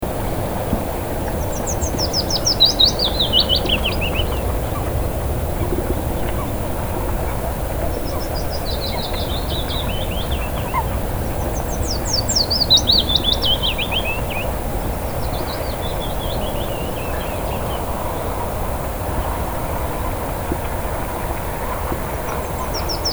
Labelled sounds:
Willow Warbler (Phylloscopus trochilus)
- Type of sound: song
- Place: Harstenhoek, Meijendel, Den Haag, Netherlands
- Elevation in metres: 0
- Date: 2010-04-11 13:00